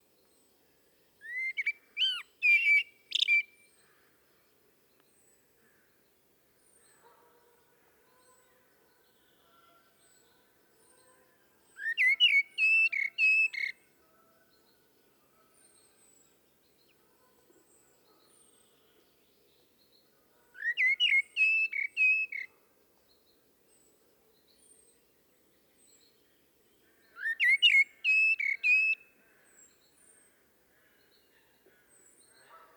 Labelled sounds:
Common Blackbird (Turdus merula)
- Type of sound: song
- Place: Great Britain (near Capheaton), Northumberland, England, United Kingdom
- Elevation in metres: 190
- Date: 2003-04-13 07:30